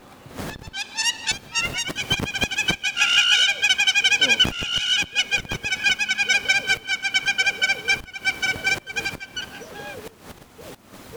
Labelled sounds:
Hamerkop (Scopus umbretta)
- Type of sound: song
- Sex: male
- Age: adult
- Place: West Kochia (near Homa Bay), Rangwe, Homa Bay County, Kenya
- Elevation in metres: 1300
- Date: 2023-06-01 07:30